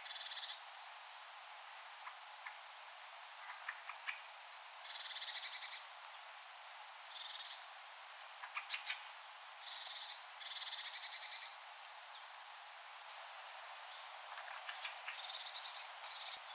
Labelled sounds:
Fieldfare (Turdus pilaris)
- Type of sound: call